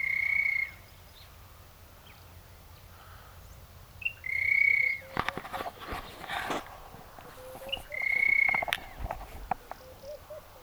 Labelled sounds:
Brubru (Nilaus afer)
- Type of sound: call